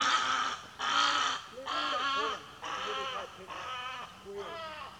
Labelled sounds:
White-faced Heron (Egretta novaehollandiae)
- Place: Bland, Bland Shire Council, New South Wales, Australia
- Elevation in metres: 240
- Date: 2020-08-01 10:53